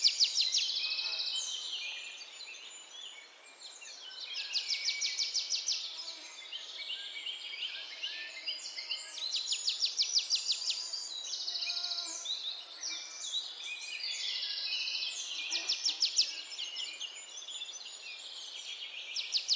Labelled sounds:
Marsh Tit (Poecile palustris)
- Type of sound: song